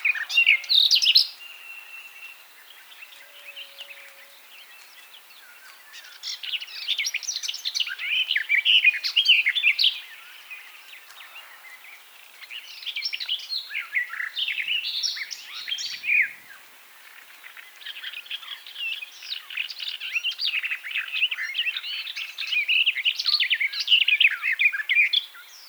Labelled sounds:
Barred Warbler (Curruca nisoria)
- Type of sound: song
- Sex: male
- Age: adult
- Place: Teerofenbrücke, Nationalpark Unteres Odertal (near Schwedt), Brandenburg, Germany
- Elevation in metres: 0
- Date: 2019-05-25 18:17
- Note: sings nearby, three powerfully sung short strophes emerge clearly from the late afternoon sounds